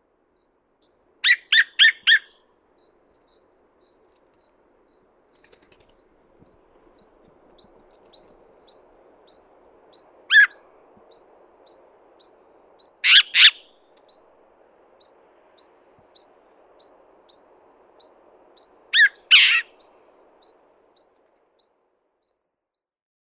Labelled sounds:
Siberian Jay (Perisoreus infaustus)
- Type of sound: call